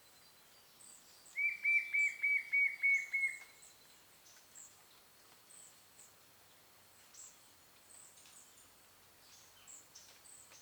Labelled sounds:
White-shouldered Fire-eye (Pyriglena leucoptera)